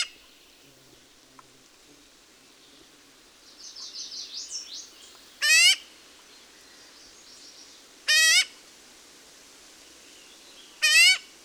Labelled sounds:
Black-billed Magpie (Pica hudsonia)
- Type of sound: call